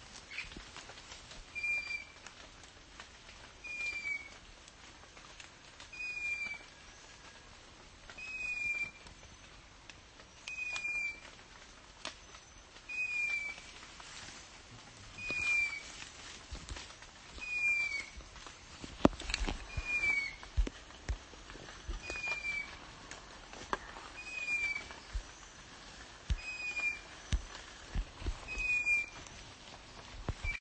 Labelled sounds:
Rufous-crowned Antpitta (Pittasoma rufopileatum)
- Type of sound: song